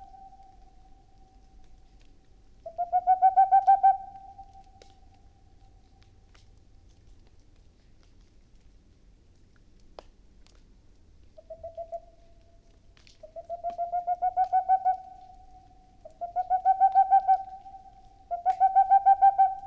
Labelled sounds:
Boreal Owl (Aegolius funereus)
- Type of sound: song